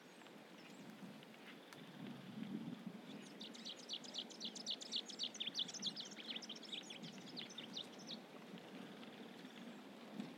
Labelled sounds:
Long-tailed Reed Finch (Donacospiza albifrons)
- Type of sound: song
- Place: La Habana, El Cutal, Beni dept., Bolivia
- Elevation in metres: 150
- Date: 2021-08-12 07:13